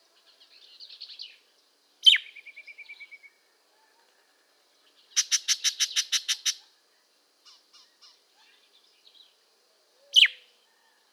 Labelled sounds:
Yellow-breasted Chat (Icteria virens)
- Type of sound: song